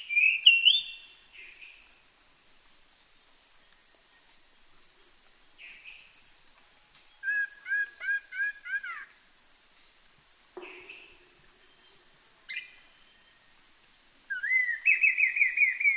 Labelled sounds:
Lawrence's Thrush (Turdus lawrencii)
- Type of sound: song